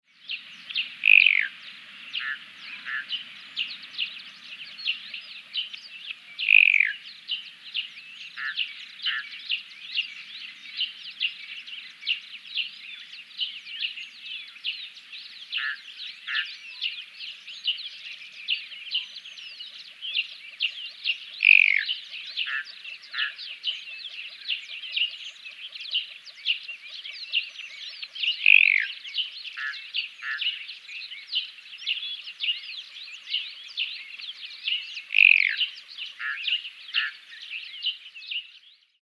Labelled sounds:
Chinspot Batis (Batis molitor)
- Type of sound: call
- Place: Bushwillow Estate, Vaalkop Dam Nature Reserve, near Beestekraal, North West, South Africa
- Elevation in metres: 1000
- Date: 2015-12-30 11:00